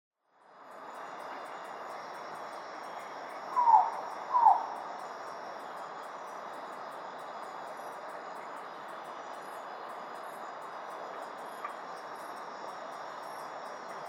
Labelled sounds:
Papuan Boobook (Ninox theomacha)
- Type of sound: song
- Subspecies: theomacha
- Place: Near Idam village, West Sepik Province, Papua New Guinea
- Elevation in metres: 115
- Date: 2017-12-10 01:30